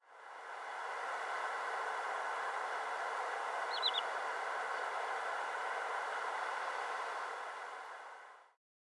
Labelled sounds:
Wood Sandpiper (Tringa glareola)
- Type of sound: nocturnal flight call
- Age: adult
- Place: Landsort, Nynäshamn Municipality, Stockholms län, Sweden
- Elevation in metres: 10
- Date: 2021-05-10 01:30